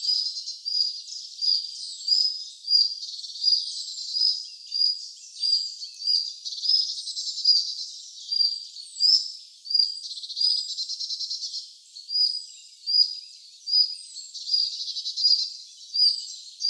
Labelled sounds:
Collared Flycatcher (Ficedula albicollis)
- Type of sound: call
- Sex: male
- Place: Gmina Wołów, wołowski, Województwo dolnośląskie, Poland
- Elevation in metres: 110
- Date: 2017-05-01 06:30